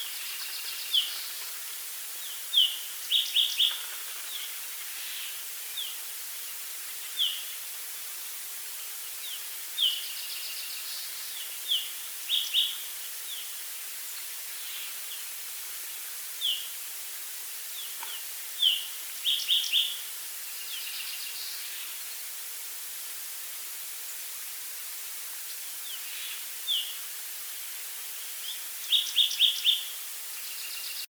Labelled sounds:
Olive Warbler (Peucedramus taeniatus)